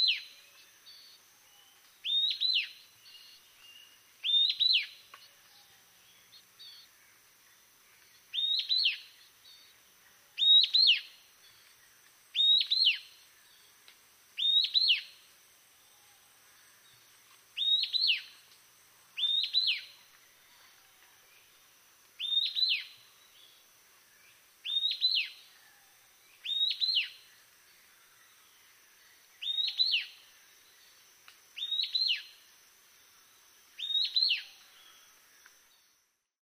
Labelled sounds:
Dot-backed Antbird (Hylophylax punctulatus)
- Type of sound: song